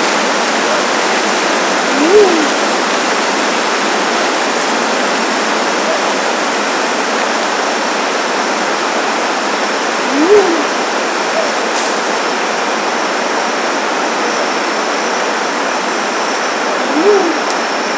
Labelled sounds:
African Wood Owl (Strix woodfordii)
- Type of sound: song